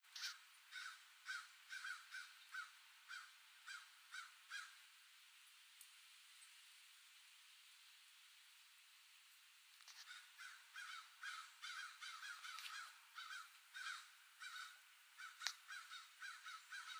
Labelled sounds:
American Crow (Corvus brachyrhynchos)
- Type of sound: alarm call, call
- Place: Dover, Kent County, Delaware, United States
- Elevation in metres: 10
- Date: 2015-12-01 14:30
- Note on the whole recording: Group of crows mobbing some sort of raptor. I think it was a Red-tailed Hawk, but I only saw it for about 3 seconds as it flew. The recording gets louder at 0:50, and you can hear them all take off and chase the hawk at 0:89